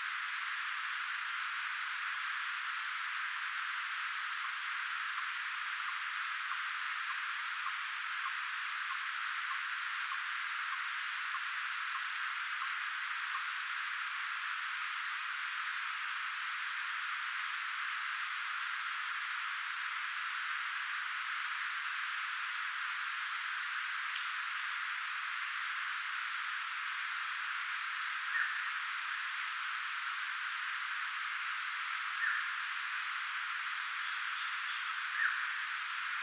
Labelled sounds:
Green-headed Oriole (Oriolus chlorocephalus)
- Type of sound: call